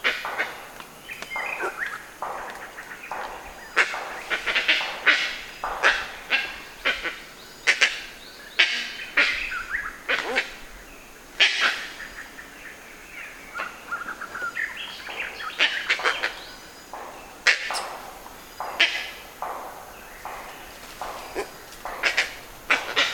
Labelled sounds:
White-thighed Hornbill (Bycanistes albotibialis)
- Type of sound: call